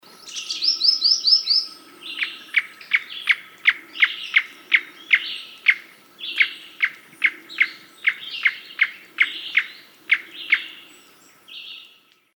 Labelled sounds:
Black-bellied Antwren (Formicivora melanogaster)
- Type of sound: song
- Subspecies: bahiae
- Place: Jeremoabo, BA. Fazenda Estreito, Brazil
- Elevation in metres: 300
- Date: 2004-03-26 05:54
- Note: Shallow canyon with caatinga woodland. Pair present but only male sang